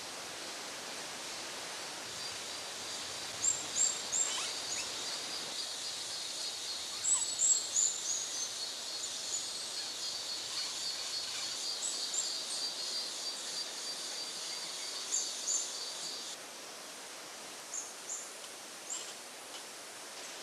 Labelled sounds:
Golden-spangled Piculet (Picumnus exilis)